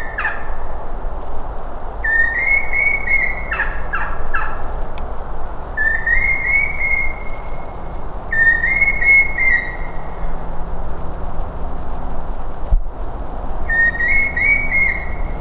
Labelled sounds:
Wild Turkey (Meleagris gallopavo)
- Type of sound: call